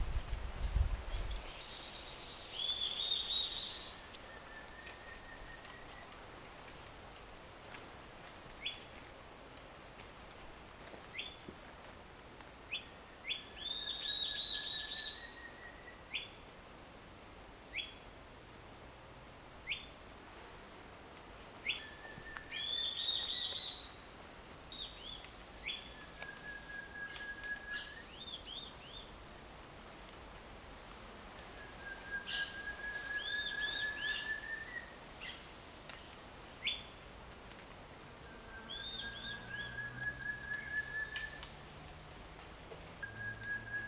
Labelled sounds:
Glossy-backed Becard (Pachyramphus surinamus)
- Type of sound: call, song
- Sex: male
- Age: adult
- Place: Linha C-01, Brazil
- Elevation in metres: 100
- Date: 2023-12-09 07:30